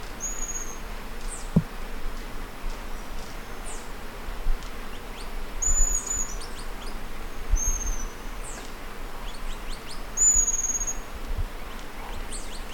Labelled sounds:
Bronze-olive Pygmy Tyrant (Pseudotriccus pelzelni)
- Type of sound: call, song
- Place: Canaan - Ratachal 1, Peru
- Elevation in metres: 2100
- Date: 2022-07-11 10:30